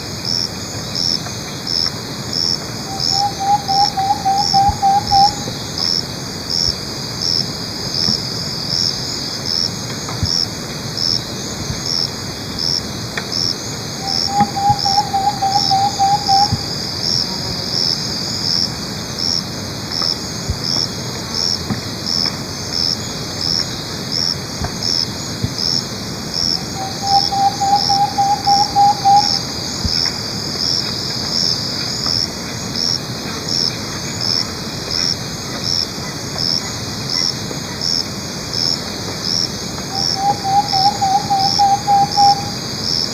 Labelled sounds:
Thrush-like Antpitta (Myrmothera campanisona)
- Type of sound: song